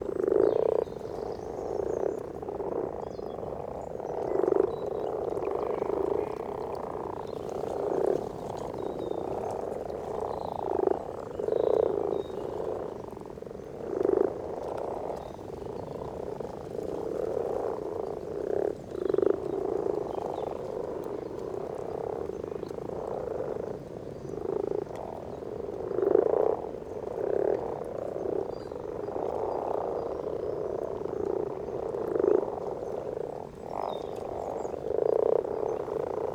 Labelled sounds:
Common Frog (Rana temporaria)
- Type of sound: advertisement call
- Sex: male
- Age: adult
- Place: Vijlen, Vaals, Limburg, Netherlands
- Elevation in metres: 200
- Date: 2008-02-27 13:38